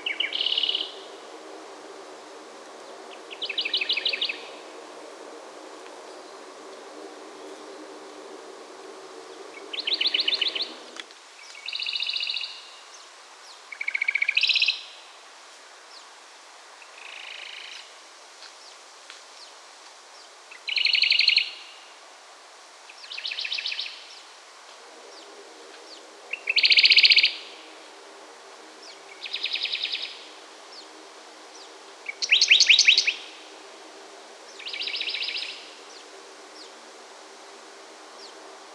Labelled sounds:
Radde's Warbler (Phylloscopus schwarzi)
- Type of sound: song